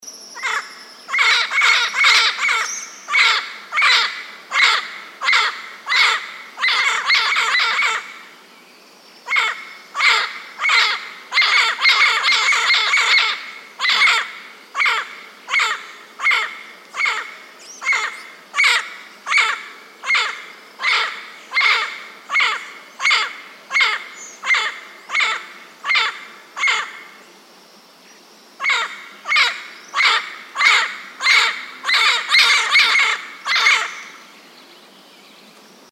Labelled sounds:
Yellow-crowned Amazon (Amazona ochrocephala)
- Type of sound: call
- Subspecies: ochrocephala
- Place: Serra dos Carajás, PA, Brazil
- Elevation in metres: 670
- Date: 2006-01-19 06:30
- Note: Calls from a perched pair